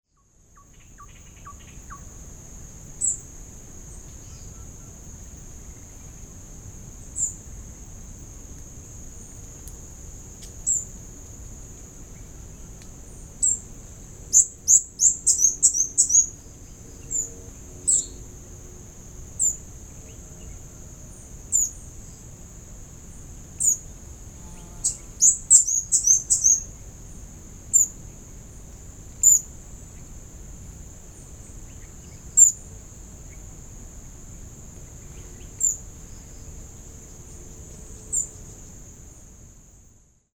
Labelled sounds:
Scarlet-backed Flowerpecker (Dicaeum cruentatum)
- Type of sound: call, song
- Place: Empakuq, Mahakam River, East Kalimantan, Indonesia
- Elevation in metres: 30
- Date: 2006-05-23 7:50
- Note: Stunted kerangas